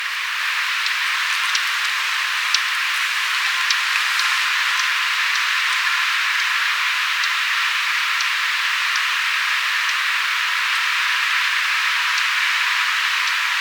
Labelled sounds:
Dusky Warbler (Phylloscopus fuscatus)
- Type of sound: call
- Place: Baikal Ringing Station, Tankhoy, Irkutsk, Russian Federation
- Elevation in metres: 440
- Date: 2018-05-24 10:06